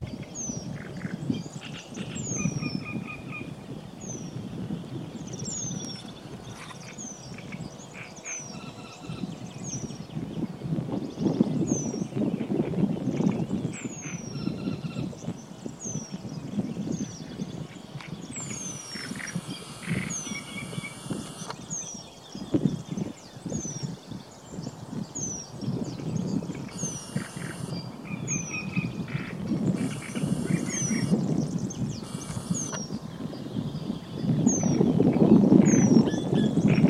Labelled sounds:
Eurasian Penduline Tit (Remiz pendulinus)
- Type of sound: call
- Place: Ribera del Duero (near Villalba de Duero), Burgos, Castilla y León, Spain
- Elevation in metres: 800
- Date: 2019-05-22 08:30